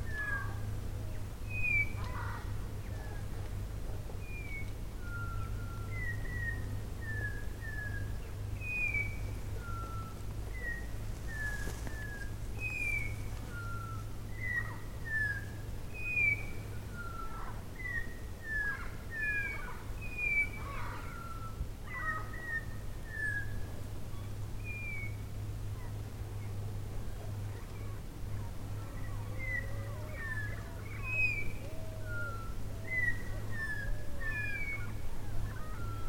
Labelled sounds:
Orange-backed Troupial (Icterus croconotus)
- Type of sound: song